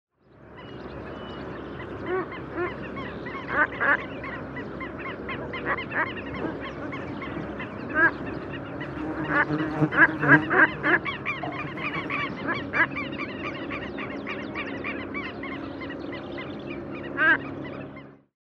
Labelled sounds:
White-faced Ibis (Plegadis chihi)
- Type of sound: call
- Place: Plata Lagoon east of La Para, Mar Chiquita, Córdoba, Argentina
- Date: 2013-10-29 10:00
- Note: Also: Southern Lapwing